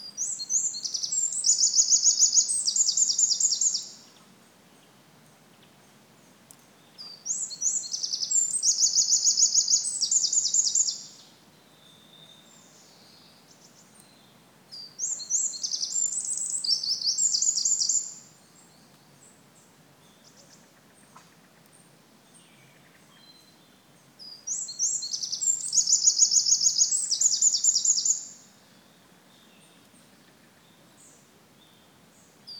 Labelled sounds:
Eurasian Wren (Troglodytes troglodytes)
- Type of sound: song